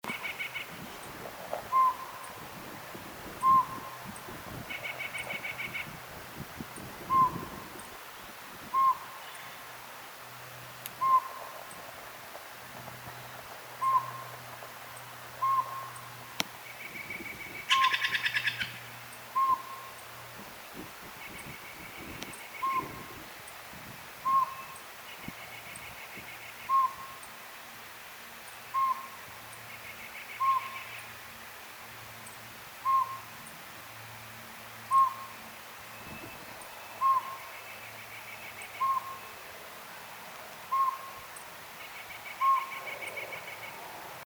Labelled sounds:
Northern Pygmy Owl (Glaucidium californicum)
- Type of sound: call
- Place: Markleeville, Alpine County, California, United States
- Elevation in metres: 1900
- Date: 2018-06-18 09:30